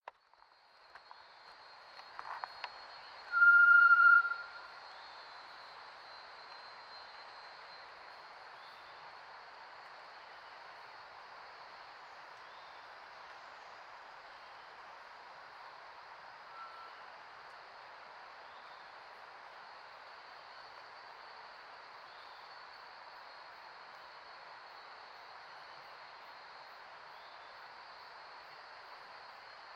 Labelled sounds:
Solitary Tinamou (Tinamus solitarius)
- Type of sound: song
- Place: Maquiné, Rio Grande do Sul, Brazil
- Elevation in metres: 180
- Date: 2017-01-02 06:00